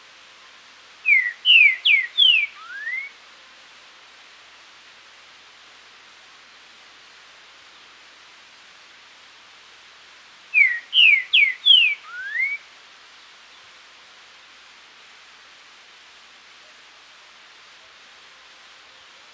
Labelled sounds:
Green-winged Saltator (Saltator similis)
- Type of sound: song